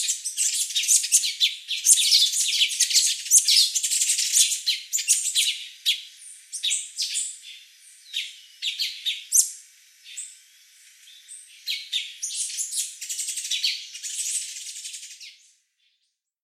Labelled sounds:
Lemon-rumped Tanager (Ramphocelus icteronotus)